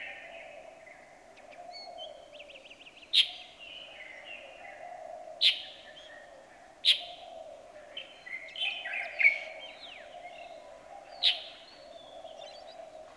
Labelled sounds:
Light-vented Bulbul (Pycnonotus sinensis)